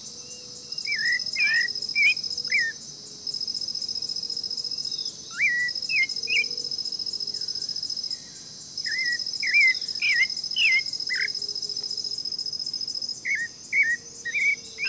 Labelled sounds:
Pale-breasted Thrush (Turdus leucomelas)
- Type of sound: dawn song